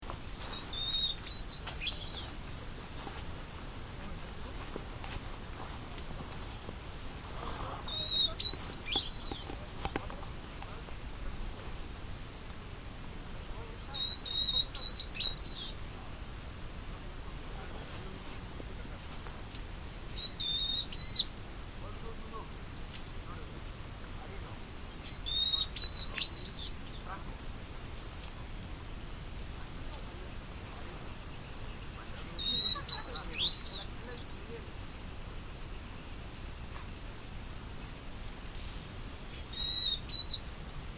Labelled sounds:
Buff-breasted Mountain Tanager (Dubusia taeniata)
- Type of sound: dawn song
- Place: Bosque Paja Blanca, Chotas, Cajamarca, Peru
- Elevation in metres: 3000
- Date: 2008-08-09 6:00
- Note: bird never seen; common at this sight. once seen singing during a display flight, but in mist